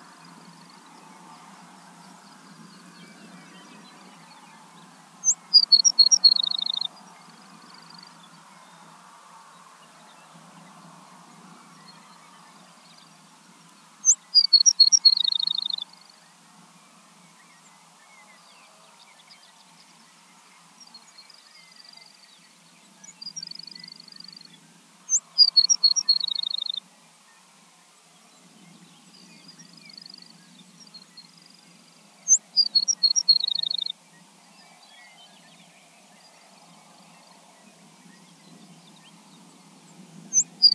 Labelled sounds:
Baird's Sparrow (Centronyx bairdii)
- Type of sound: song